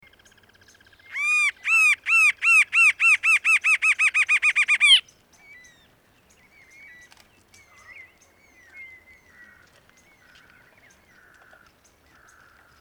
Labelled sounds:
Rufous-winged Antshrike (Thamnophilus torquatus)
- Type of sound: song
- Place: Agua Fria Road, Chapada dos Guimaraes, MT, Brazil
- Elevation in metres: 300
- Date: 2012-10-04 09:00
- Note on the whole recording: song from a male bird perched near the top of a large bush in dry forest in response to playback